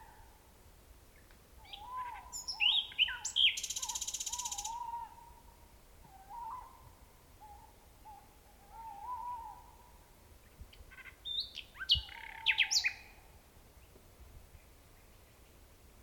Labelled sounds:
Common Nightingale (Luscinia megarhynchos)
- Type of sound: song